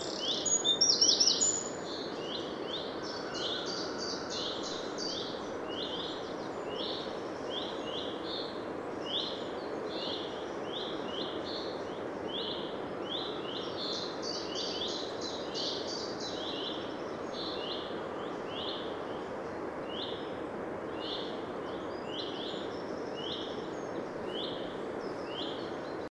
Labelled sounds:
Eurasian Wren (Troglodytes troglodytes)
- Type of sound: song